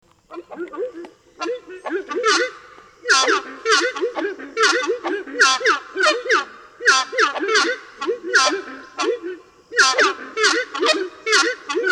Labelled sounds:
Horned Screamer (Anhima cornuta)
- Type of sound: call
- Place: Puerto Hamburgo, Riberalta, Beni, Bolivia
- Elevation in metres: 130
- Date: 2013-08-30 17:00
- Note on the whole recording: calls from four birds that were perched on top of some medium-height trees and tall shrubs. We had just flushed them out of a large, recently cleared and burned field, and they flew to the edge and proceeded to vocalize